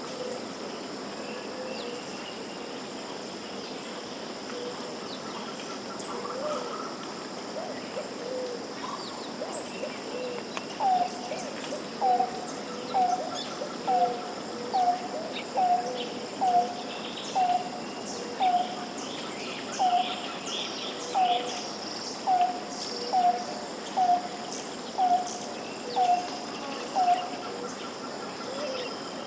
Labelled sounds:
Pearly-breasted Cuckoo (Coccyzus euleri)
- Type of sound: song